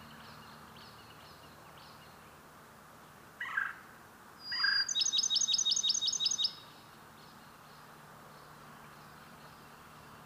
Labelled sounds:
Bachman's Sparrow (Peucaea aestivalis)
- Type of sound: song